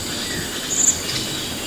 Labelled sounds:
Blue-crowned Hanging Parrot (Loriculus galgulus)
- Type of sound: call
- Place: Carita, Kabupaten Pandeglang, Banten, Indonesia
- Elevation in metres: 10
- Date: 2015-05-16 17:00
- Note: 2 birds seen in flight, at least one of them calling